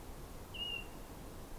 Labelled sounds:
European Golden Plover (Pluvialis apricaria)
- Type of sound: nocturnal flight call
- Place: Arrondissement d'Orléans (near Chécy), Loiret, Centre-Val de Loire, France
- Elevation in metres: 110
- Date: 2022-02-18 01:00